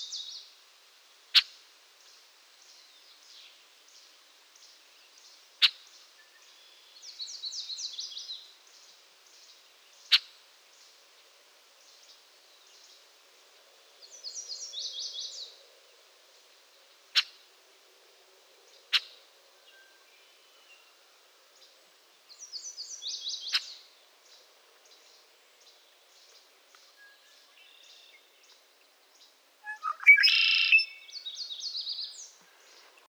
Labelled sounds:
Red-winged Blackbird (Agelaius phoeniceus)